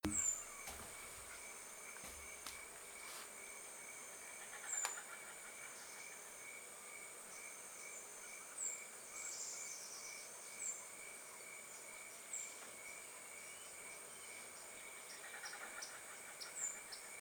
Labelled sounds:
Olivaceous Flycatcher (Muscicapa olivascens)
- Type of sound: call, song
- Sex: male
- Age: adult
- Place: Lobeke National park, Petite Savana, platform, Cameroon
- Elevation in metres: 420
- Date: 2019-03-14 10:00
- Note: Male heard on forest interior close to the platform from understory